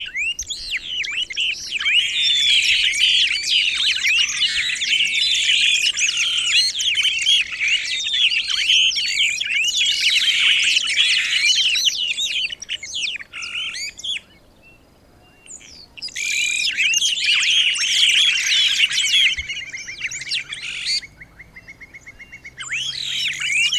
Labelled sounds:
Yellow-rumped Marshbird (Pseudoleistes guirahuro)
- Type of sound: call, song
- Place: Iperó, São Paulo, Brazil
- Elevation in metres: 550
- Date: 2019-09-07 8:30
- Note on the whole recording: A group with about 10 individuals